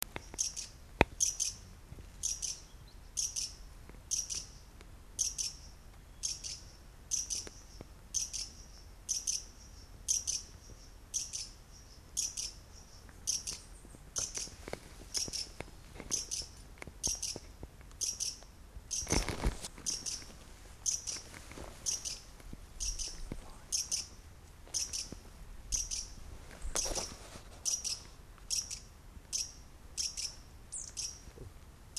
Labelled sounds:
Lesser Violetear (Colibri cyanotus)
- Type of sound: song
- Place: RNA El Dorado, Sierra de Santa Marta, Magdalena, Colombia
- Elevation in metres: 1800